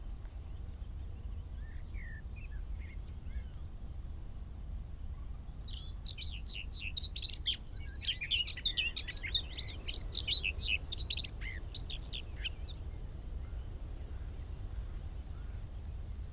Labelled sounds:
Common Whitethroat (Curruca communis)
- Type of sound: imitation, song, mimicry/imitation
- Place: Lough Boora, County Offaly, Ireland
- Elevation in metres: 50
- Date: 2022-05-28 07:30